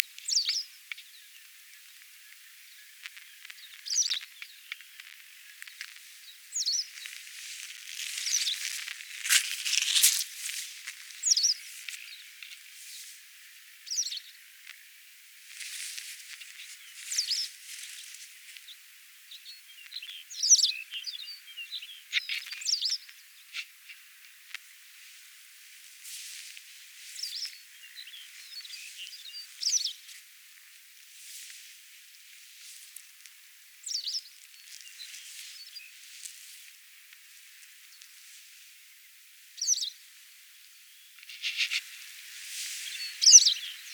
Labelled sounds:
White Wagtail (Motacilla alba)
- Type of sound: song
- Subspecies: ocularis
- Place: Gambell, Alaska, United States
- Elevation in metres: 10
- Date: 2012-06-03 14:30